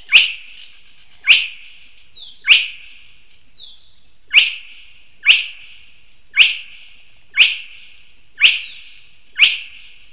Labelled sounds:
Spotted Crake (Porzana porzana)
- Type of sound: song